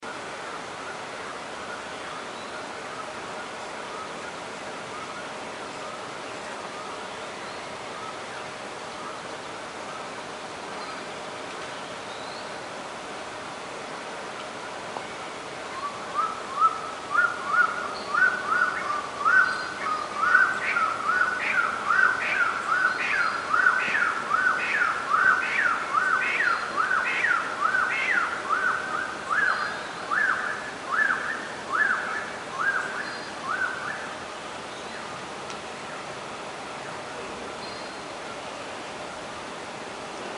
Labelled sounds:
Long-tailed Wood Partridge (Dendrortyx macroura)
- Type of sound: song
- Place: La Alberca, Uruapan, Michoacán, Mexico
- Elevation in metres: 2100
- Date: 2012-11-23 06:16
- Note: Respondiendo al canto de otro grupo, que se escuchan en el fondo